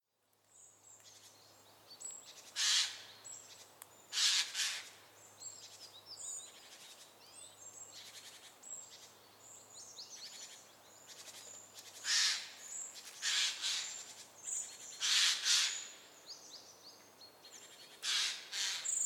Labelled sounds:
Eurasian Jay (Garrulus glandarius)
- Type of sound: call
- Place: Uutela, Vuosaari, Helsinki, Uusimaa, Finland
- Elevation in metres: 0
- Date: 2020-03-05 10:00